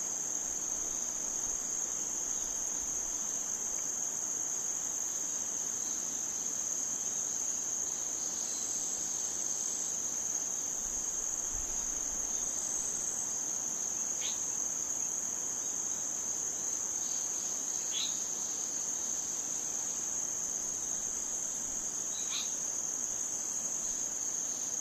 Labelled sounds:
Japanese Paradise Flycatcher (Terpsiphone atrocaudata)